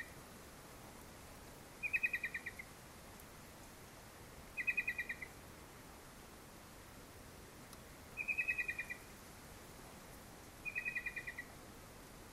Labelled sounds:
Speckle-breasted Antpitta (Cryptopezus nattereri)
- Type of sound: call